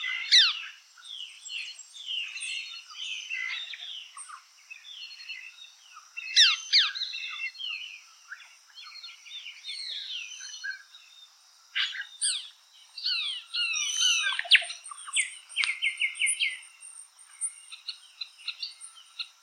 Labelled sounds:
Grey-capped Flycatcher (Myiozetetes granadensis)
- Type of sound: call
- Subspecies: obscurior
- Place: San Jose de Payamino (near San José de Payamino), Cantón de Loreto, Orellana, Ecuador
- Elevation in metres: 300
- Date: 2023-09-01 06:30